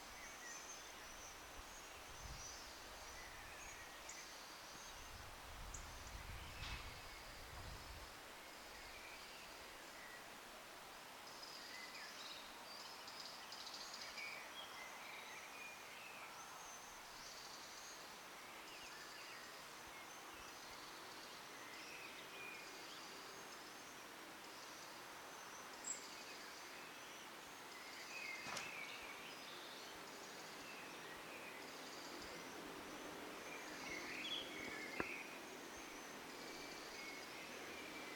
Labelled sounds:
Common Swift (Apus apus)